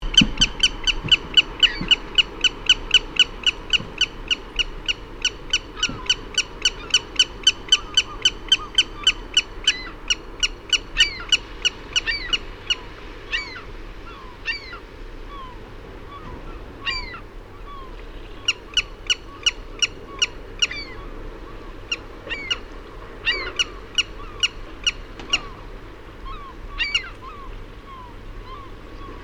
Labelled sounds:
Willet (Tringa semipalmata)
- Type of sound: call, song
- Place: Renews, Newfoundland and Labrador, Canada
- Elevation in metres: 0
- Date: 2010-05-11 11:24
- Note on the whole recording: Adult plumaged bird calling/singing on shore in Renews harbour